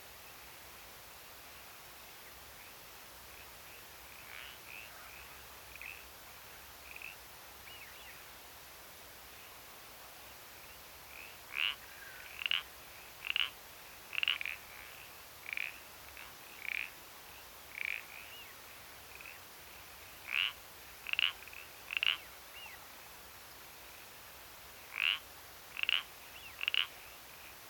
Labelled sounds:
Iberian parsley frog (Pelodytes ibericus)
- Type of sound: advertisement call